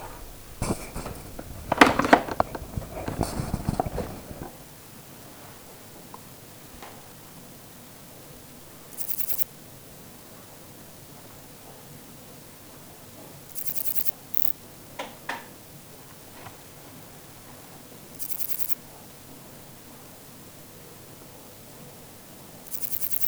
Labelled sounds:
Platycleis falx
- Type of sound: calling song